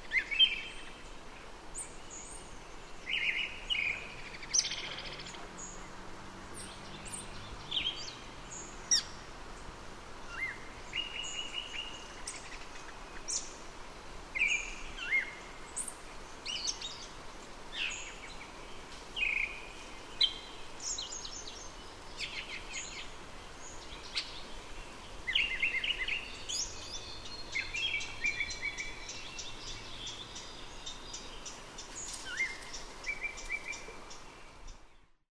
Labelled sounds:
Black Thrush (Turdus infuscatus)
- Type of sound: song
- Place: Unión Reforma, San Marcos, Guatemala
- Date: 2024-02-13 17:00